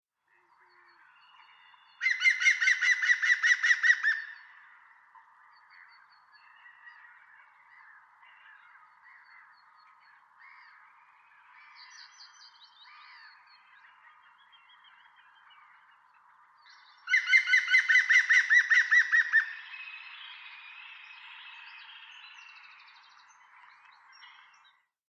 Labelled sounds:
European Green Woodpecker (Picus viridis)
- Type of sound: song
- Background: Rietgors)
- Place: Smientenplas, Kallo, Oost-Vlaanderen, Belgium
- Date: 2007-04-08 10:05